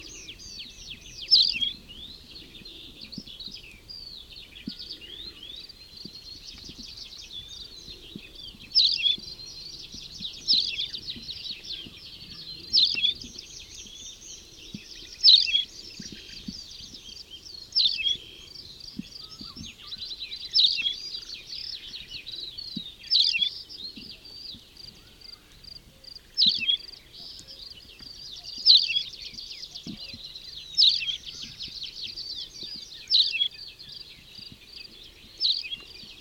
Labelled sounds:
Tawny Pipit (Anthus campestris)
- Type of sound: song
- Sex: male
- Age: adult
- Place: Arrondissement de Mont-de-Marsan (near Arx), Landes, Nouvelle-Aquitaine, France
- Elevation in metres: 140
- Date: 2022-04-28 11:30